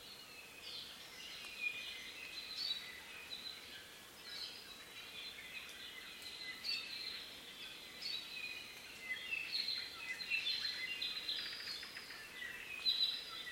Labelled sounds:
Hawaii Creeper (Loxops mana)